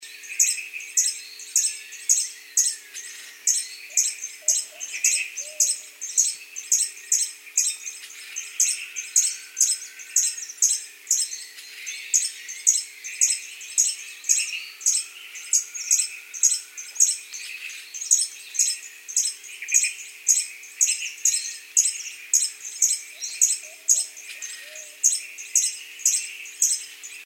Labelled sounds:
Green-crowned Plovercrest (Stephanoxis lalandi)
- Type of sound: song
- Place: Brazil Pedra de Baú, Campos do Jordao, SP, Brazil
- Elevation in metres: 1700
- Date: 2006-10-03 09:30